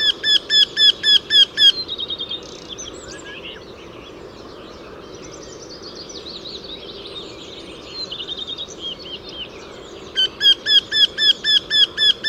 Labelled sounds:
Eurasian Wryneck (Jynx torquilla)
- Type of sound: song